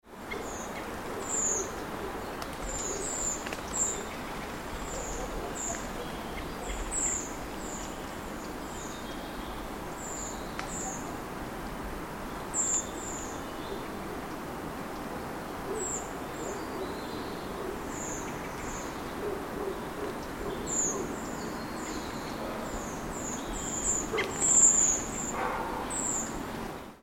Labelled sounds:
Redwing (Turdus iliacus)
- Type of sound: call
- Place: Sisalde, Ames, A Coruña, Galicia, Spain
- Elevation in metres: 30
- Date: 2021-12-13 18:00
- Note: Calls of a flock at dusk